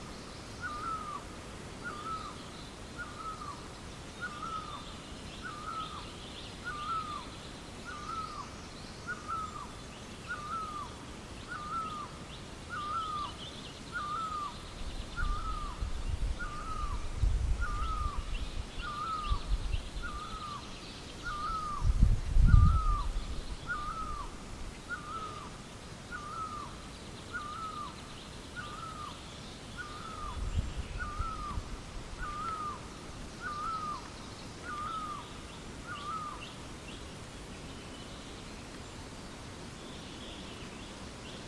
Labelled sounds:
Great Barbet (Psilopogon virens)